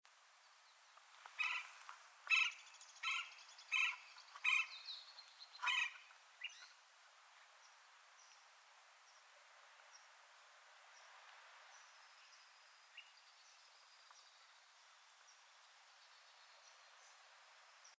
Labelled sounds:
Gila Woodpecker (Melanerpes uropygialis)
- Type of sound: call
- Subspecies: brewsteri
- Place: Isla Santa Catalina, Baja California Sur, Mexico
- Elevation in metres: 80
- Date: 2019-02-16 07:44